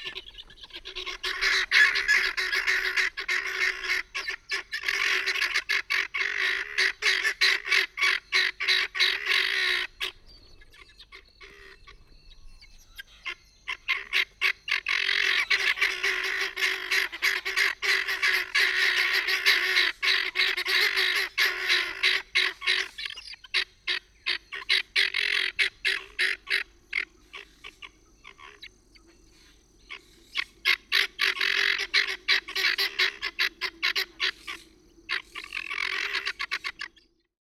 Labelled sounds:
Helmeted Guineafowl (Numida meleagris)
- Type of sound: call